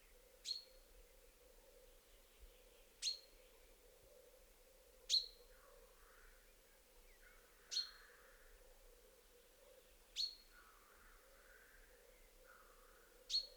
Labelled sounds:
Common Chaffinch (Fringilla coelebs)
- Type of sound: call